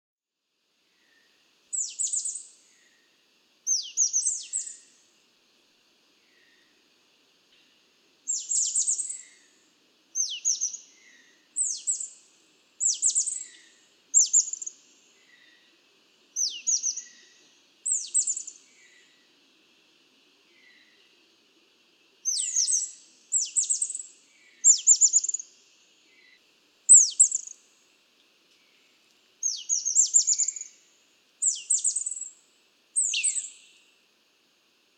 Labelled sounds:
White-throated Manakin (Corapipo gutturalis)
- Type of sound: song
- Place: Brownsberg, Brokopondo, Suriname
- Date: 2014-03-20 11:30